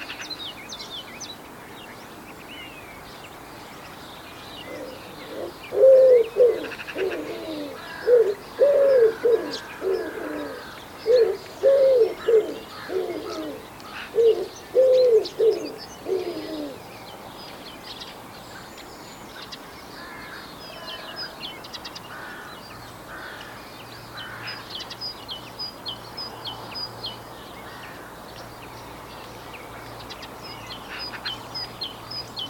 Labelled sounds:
Common Wood Pigeon (Columba palumbus)
- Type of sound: song